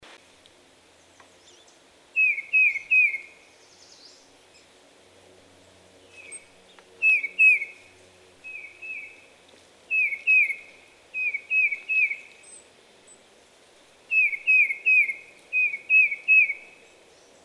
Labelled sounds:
Tufted Titmouse (Baeolophus bicolor)
- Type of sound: song
- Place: Jockey Hollow, Harding Township (near Morristown), Morris County, New Jersey, United States
- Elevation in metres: 170
- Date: 2000-05-16 09:40